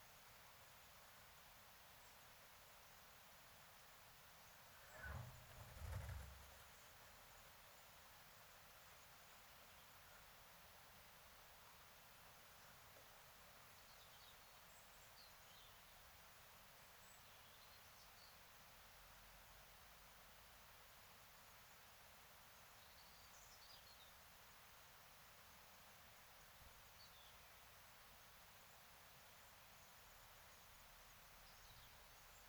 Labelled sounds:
White-rumped Swift (Apus caffer)
- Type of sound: begging call
- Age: juvenile
- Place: Córdoba (near Santa María de Trassierra), Córdoba, Andalucía, Spain
- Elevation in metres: 360
- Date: 2021-10-06
- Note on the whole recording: Adulto que entra al nido a cebar a sus pollos. El hábitat consiste en el drenaje de una carretera que circula por una zona escarpada cubierta de bosque mediterráneo. Allí una golondrina dáurica ha construido su nido que fue usurpado por estos vencejos